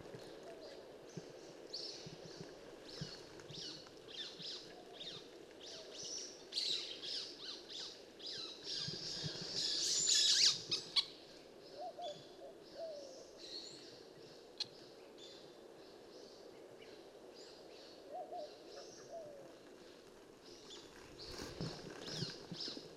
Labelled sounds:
Sulphur-bellied Flycatcher (Myiodynastes luteiventris)
- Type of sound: call